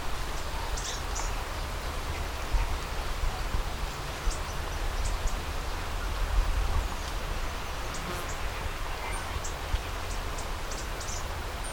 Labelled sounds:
American Bushtit (Psaltriparus minimus)
- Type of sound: call